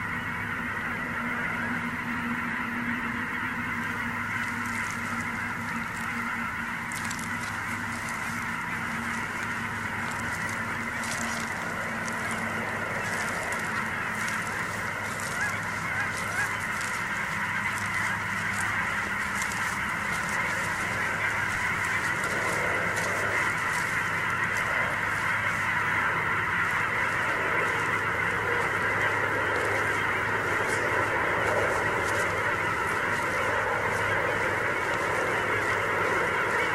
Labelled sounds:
Cackling Goose (Branta hutchinsii)